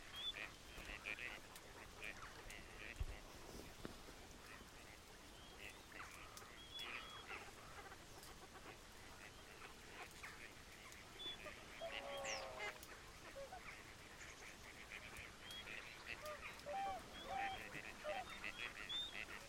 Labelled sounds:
Gadwall (Mareca strepera)
- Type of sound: call
- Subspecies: strepera
- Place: Kättilstad, Kinda Municipality, Östergötlands län, Sweden
- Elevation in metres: 90
- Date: 2017-09-07 10:30
- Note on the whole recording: Whistling. Flock lying on the water